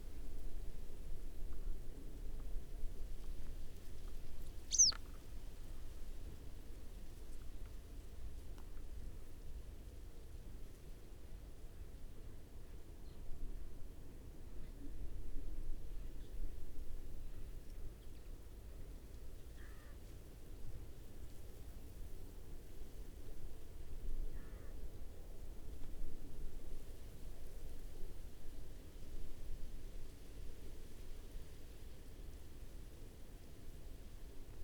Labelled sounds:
Western Yellow Wagtail (Motacilla flava)